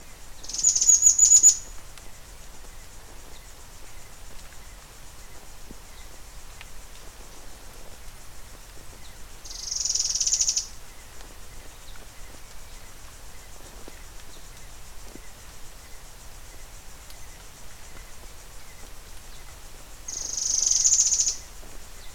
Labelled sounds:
White-browed Spinetail (Hellmayrea gularis)
- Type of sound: song
- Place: Guaramacal NP, Trujillo 1600 -, Venezuela
- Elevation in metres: 3000
- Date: 1997-12-30 07:00